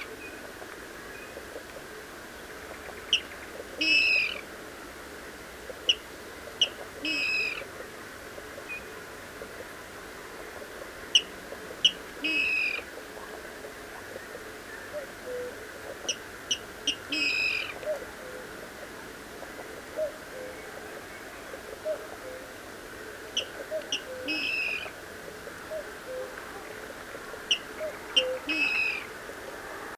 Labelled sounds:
Water Rail (Rallus aquaticus)
- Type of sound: song